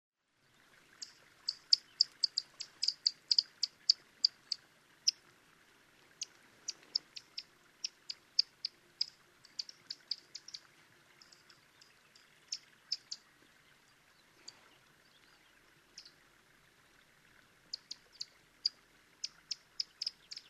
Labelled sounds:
Andean Tit-Spinetail (Leptasthenura andicola)